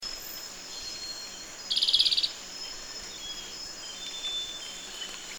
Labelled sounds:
Sapayoa (Sapayoa aenigma)
- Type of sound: call
- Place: Playa de Oro, Esmeraldas, Ecuador
- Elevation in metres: 250
- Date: 2012-02-25 06:50
- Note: natural vocalization; a single call from an unseen bird at mid-levels in dense primary forest